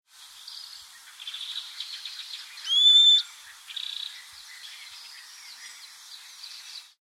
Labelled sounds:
Rufous Flycatcher (Myiarchus semirufus)
- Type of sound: call
- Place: Bosque Pomac, Lambayeque, Peru
- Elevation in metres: 190
- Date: 2007-12-24 11:45